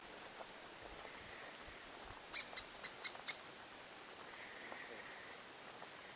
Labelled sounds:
White-browed Chat-Tyrant (Ochthoeca leucophrys)
- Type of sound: song
- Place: Bit east of Celendin, Cajamarca, Peru
- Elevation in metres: 2800
- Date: 2014-09-09 17:20
- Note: In scrub along the road up to the pass east of Celendin